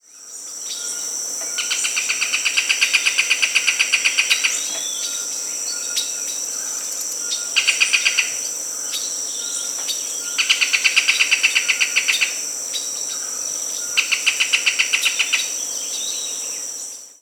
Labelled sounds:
Ringed Kingfisher (Megaceryle torquata)
- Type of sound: call
- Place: Roura, Beauséjour, French Guiana
- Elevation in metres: 110
- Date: 2020-02-17 07:30